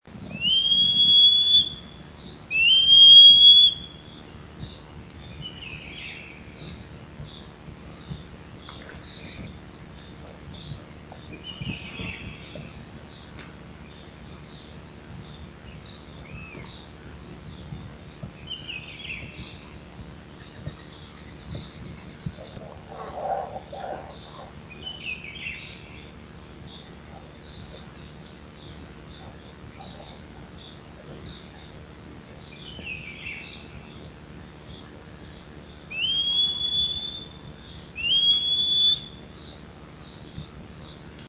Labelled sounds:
Mantled Hawk (Pseudastur polionotus)
- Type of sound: call
- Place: Estação Ecológica de Murici, Alagoas, Brazil
- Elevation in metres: 550
- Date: 2003-06-17